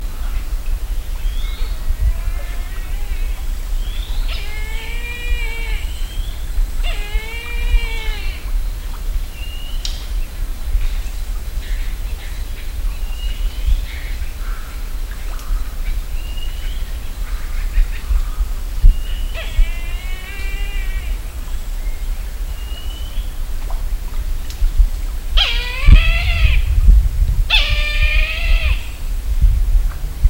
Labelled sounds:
Brahminy Kite (Haliastur indus)
- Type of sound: call
- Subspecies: intermedius
- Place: Rawa Danau, Padarincang, Serang, Banten, Indonesia
- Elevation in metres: 90
- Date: 1988-09-22 12:30